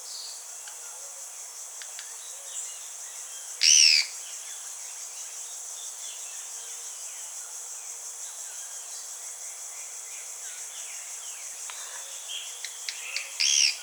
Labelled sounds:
Pale-eyed Pygmy Tyrant (Atalotriccus pilaris)